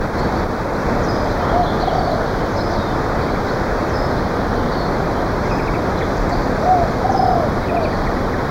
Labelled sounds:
Spotted Dove (Spilopelia chinensis)
- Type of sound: song
- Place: Kuta Beach, Bali, Indonesia
- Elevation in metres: 10
- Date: 1997-08-17